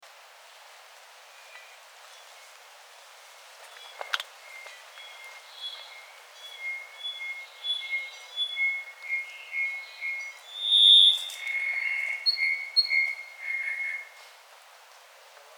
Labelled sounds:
Cuban Solitaire (Myadestes elisabeth)
- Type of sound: song
- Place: Cuevas de los Portales, Pinar del Rio, Cuba
- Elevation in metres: 128
- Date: 2011-02-09 16:02